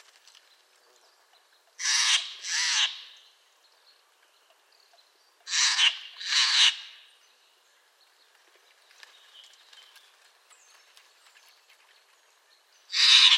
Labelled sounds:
Steller's Jay (Cyanocitta stelleri)
- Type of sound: call